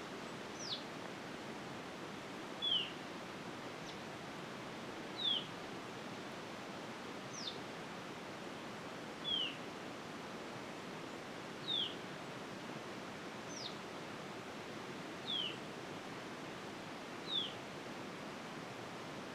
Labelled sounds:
White-capped Tanager (Sericossypha albocristata)
- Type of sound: call